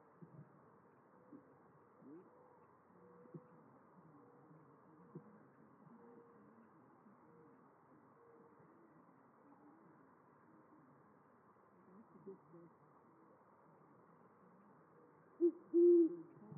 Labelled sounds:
Great Horned Owl (Bubo virginianus)